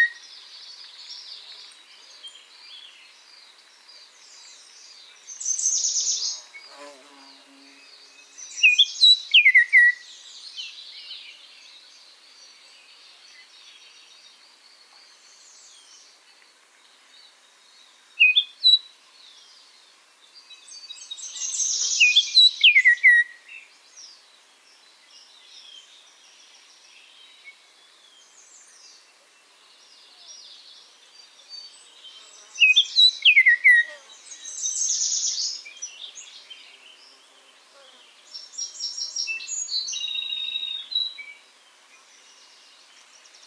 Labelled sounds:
Baltimore Oriole (Icterus galbula)